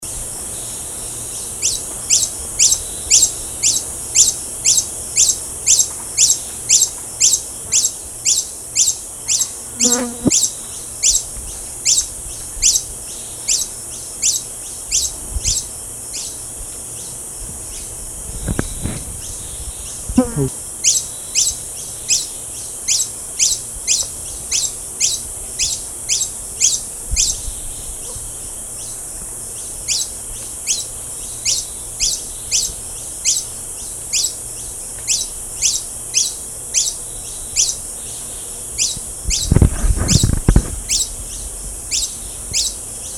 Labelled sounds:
Long-billed Hermit (Phaethornis longirostris)
- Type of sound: song
- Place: La Selva Biological Station, Sarapiqui, Heredia, Costa Rica
- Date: 2010-05-21 14:34